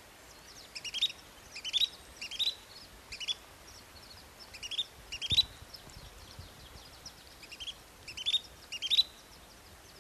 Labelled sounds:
Mouse-colored Thistletail (Asthenes griseomurina)
- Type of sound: call